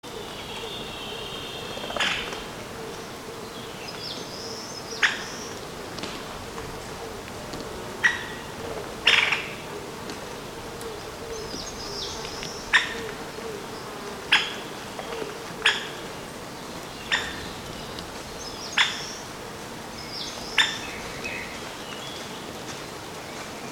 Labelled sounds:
White-backed Woodpecker (Dendrocopos leucotos)
- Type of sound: call
- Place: Gornyy Khutor, Chernigovskiy rayon, Primorskiy kray, Russian Federation
- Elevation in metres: 180
- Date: 2015-05-17 08:00